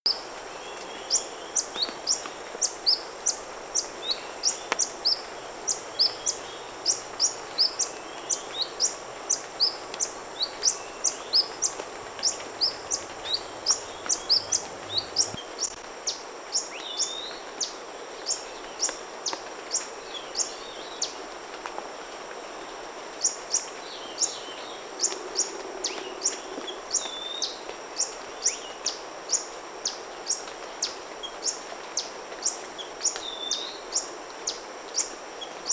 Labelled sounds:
Van Hasselt's Sunbird (Leptocoma brasiliana)
- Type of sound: song
- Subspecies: brasiliana
- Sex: male
- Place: Sarawak; Sri Aman Division, Batang Ai National Park, Lubang Baya field station, Malaysia
- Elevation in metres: 150
- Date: 2017-10-01 08:00
- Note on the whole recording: treetop in second growth with fruiting trees Field Number: SWK2017 JRS 69 & 70